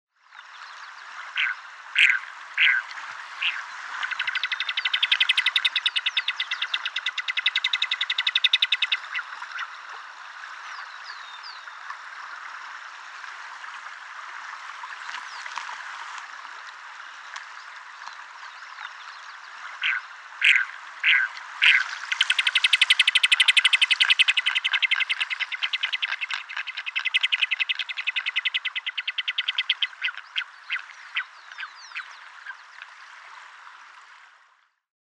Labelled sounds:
Flying Steamer Duck (Tachyeres patachonicus)
- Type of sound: call
- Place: Porvenir, XII Región, Chile
- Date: 2018-12-12 06:30